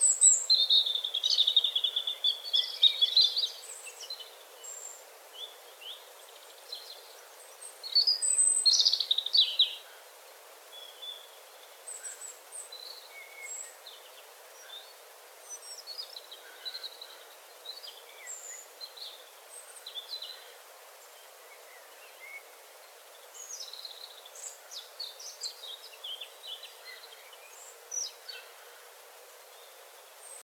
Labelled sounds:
European Robin (Erithacus rubecula)